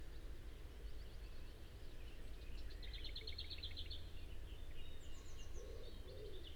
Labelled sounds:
Lesser Whitethroat (Curruca curruca)
- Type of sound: song
- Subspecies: curruca
- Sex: male
- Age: adult
- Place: Ryedale District (near Helperthorpe), North Yorkshire, England, United Kingdom
- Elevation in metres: 80
- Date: 2020-05-13 07:48
- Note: Lesser whitethroat song ... dpa 4060s in parabolic to MixPre3 ... not edited ... background noise ... head meets parabolic at end